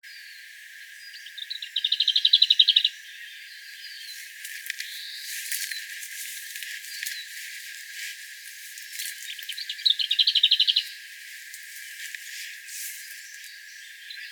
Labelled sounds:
Lesser Whitethroat (Curruca curruca)
- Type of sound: song
- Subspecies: curruca
- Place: Cheboksary, gorod Cheboksary, Chuvashia, Russian Federation
- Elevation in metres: 180
- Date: 2016-05-21 11:30